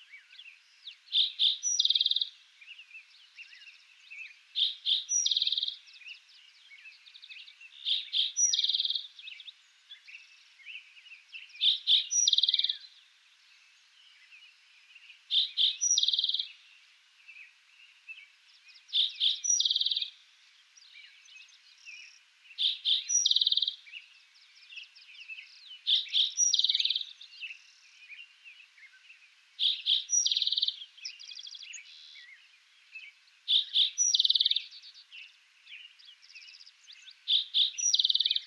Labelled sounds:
Spotted Towhee (Pipilo maculatus)
- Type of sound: song